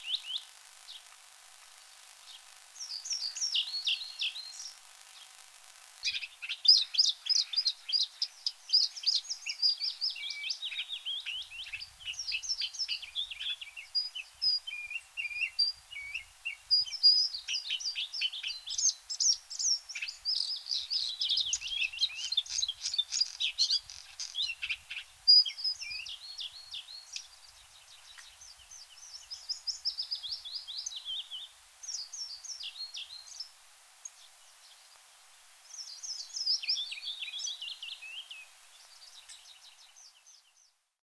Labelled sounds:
Bluethroat (Luscinia svecica)
- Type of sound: song